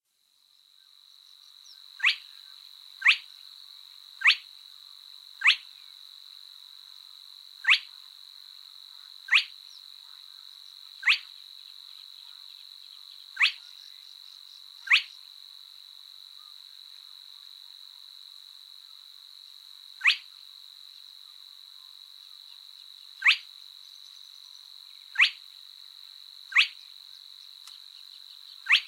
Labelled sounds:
Spotted Crake (Porzana porzana)
- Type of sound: song
- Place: Beets, Zeevang, Noord-Holland, Netherlands
- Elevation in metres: 0
- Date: 2014-04-12 02:00
- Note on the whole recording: Vegetation: reed land